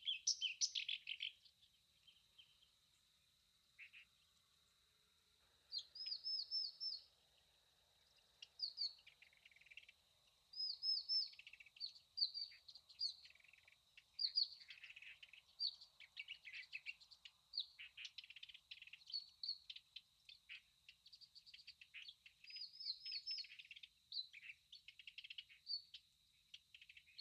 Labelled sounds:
Black-browed Reed Warbler (Acrocephalus bistrigiceps)
- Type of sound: song